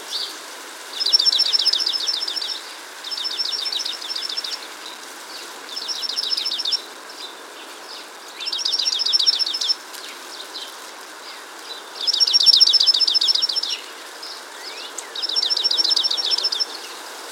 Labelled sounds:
Dark-eyed Junco (Junco hyemalis)
- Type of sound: song